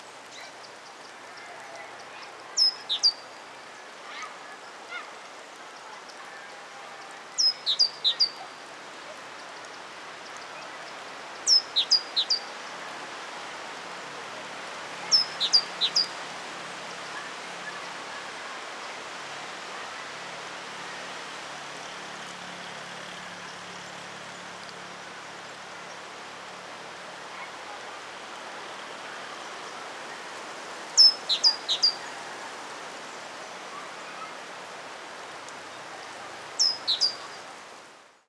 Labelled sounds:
Great Tit (Parus major)
- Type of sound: alarm call